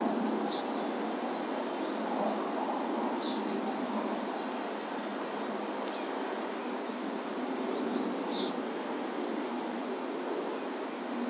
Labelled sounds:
Yellowhammer (Emberiza citrinella)
- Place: Maastricht, Maastricht, Limburg, Netherlands
- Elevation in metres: 60
- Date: 2023-04-17 12:00